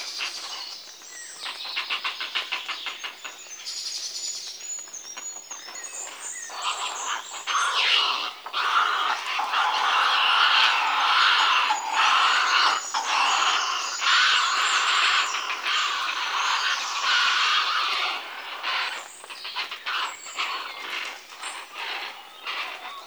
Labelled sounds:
Grey Heron (Ardea cinerea)